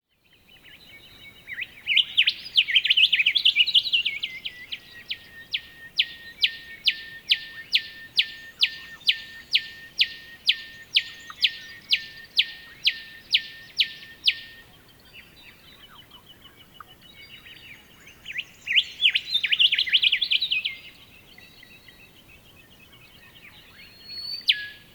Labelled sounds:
Rufous Whistler (Pachycephala rufiventris)
- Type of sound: dawn song
- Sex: male
- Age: adult
- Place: Gluepot, South Australia, Australia
- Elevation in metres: 70
- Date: 2020-09-14 05:30
- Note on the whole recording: An excerpt from the first and earlier of two extended song sessions during dawn by a single bird, each session continuing for over half an hour. (Thanks to Eddy Smith for helping me with the ID of this bird.)